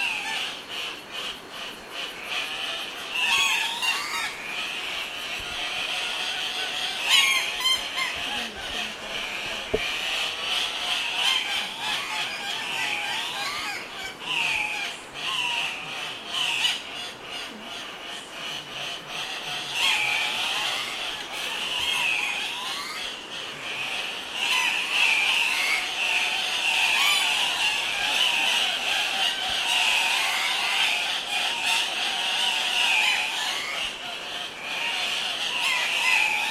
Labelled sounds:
Andean Cock-of-the-rock (Rupicola peruvianus)
- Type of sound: call